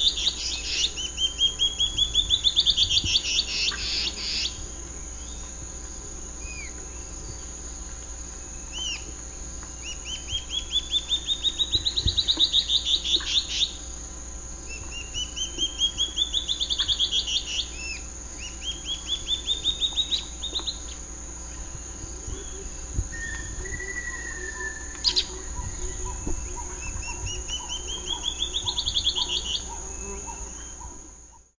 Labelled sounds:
Band-tailed Antbird (Hypocnemoides maculicauda)